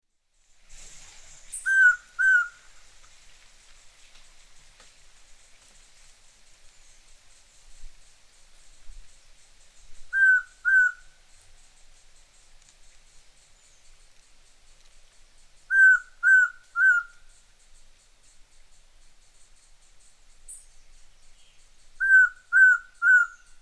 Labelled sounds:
East Brazilian Pygmy Owl (Glaucidium minutissimum)
- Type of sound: song
- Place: Poções/Bahia, Brazil
- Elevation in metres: 1100
- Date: 2022-09-15 9:42